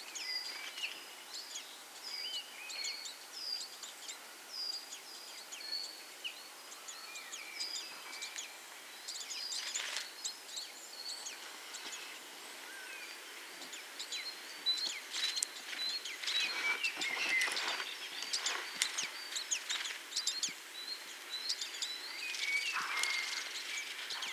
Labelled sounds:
Red Crossbill (Loxia curvirostra)